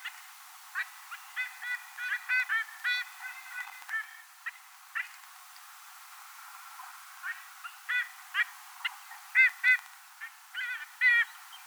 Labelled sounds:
White-bellied Sea Eagle (Haliaeetus leucogaster)